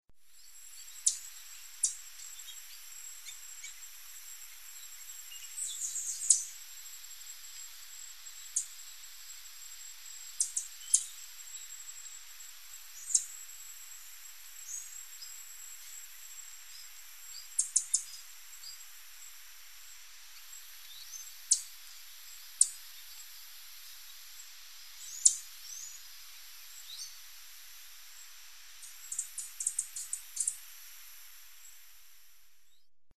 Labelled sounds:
Ashy-throated Bush Tanager (Chlorospingus canigularis)
- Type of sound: call
- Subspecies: conspicillatus
- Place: Santo Domingo: 'Tinalandia', Ecuador
- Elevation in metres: 850